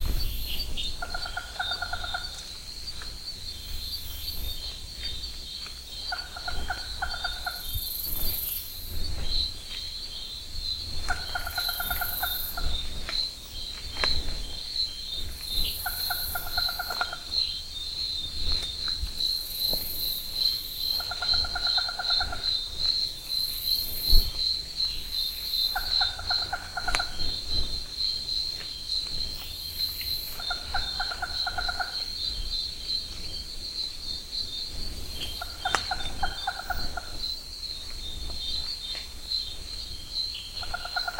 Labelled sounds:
Flores Scops Owl (Otus alfredi)
- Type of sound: song
- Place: Poco Ranaka, Flores, Indonesia
- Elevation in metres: 1700
- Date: 2016-10-27 21:00